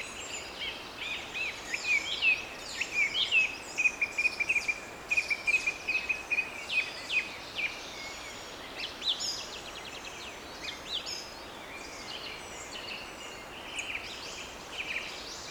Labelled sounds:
Song Thrush (Turdus philomelos)
- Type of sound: song